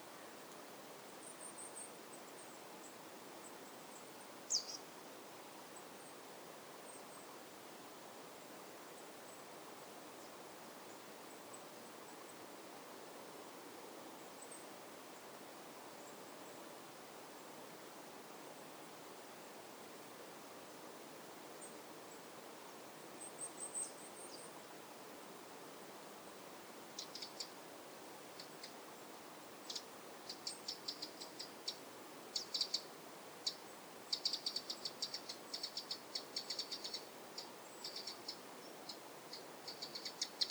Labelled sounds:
Marsh Tit (Poecile palustris)
- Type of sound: call